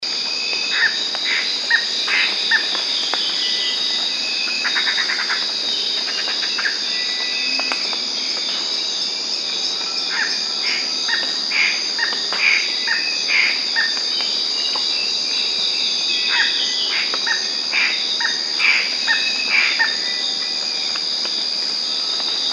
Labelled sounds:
Grey Antbird (Cercomacra cinerascens)
- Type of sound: call, song
- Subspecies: cinerascens
- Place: Shiripuno Amazon Lodge, Huaorani reserve, border of Orellana and Pastaza, Ecuador
- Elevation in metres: 220
- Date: 2007-05-08 06:14
- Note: Mostly song, but some calls from 4.4s - 6.7s. Score for song